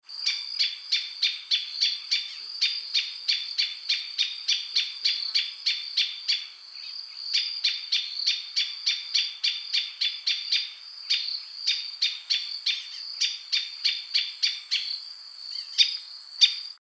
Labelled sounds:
Trilling Cisticola (Cisticola woosnami)
- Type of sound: alarm call
- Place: Kasanka National Park, Zambia
- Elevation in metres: 1200
- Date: 2020-03-05
- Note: agitated by our presence